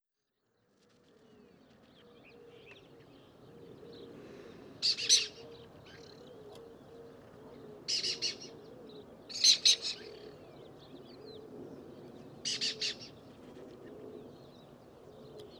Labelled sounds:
Lesser Kestrel (Falco naumanni)
- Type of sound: call
- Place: Torrijos (near Albarreal de Tajo), Toledo, Castilla-La Mancha, Spain
- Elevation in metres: 480
- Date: 2023-02-26 10:00